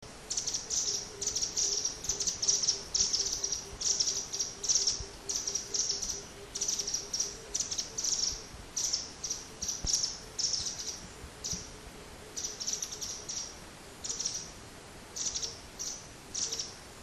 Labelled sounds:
Black-faced Rufous Warbler (Bathmocercus rufus)
- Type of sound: scold
- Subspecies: vulpinus
- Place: Mau Forest, Kenya
- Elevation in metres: 2200
- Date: 2011-01-22 08:00